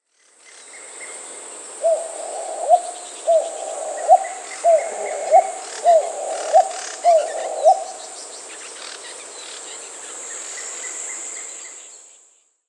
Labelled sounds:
Bar-shouldered Dove (Geopelia humeralis)
- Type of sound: song
- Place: Julatten, Mareeba Shire, Queensland, Australia
- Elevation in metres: 440
- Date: 2017-01-19 17:00